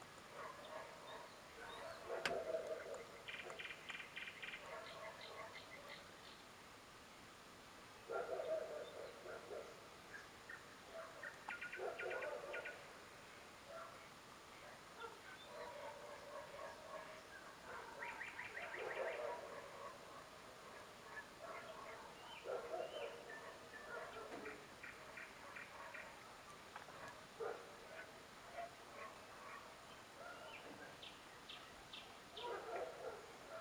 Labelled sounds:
Thrush Nightingale (Luscinia luscinia)
- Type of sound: song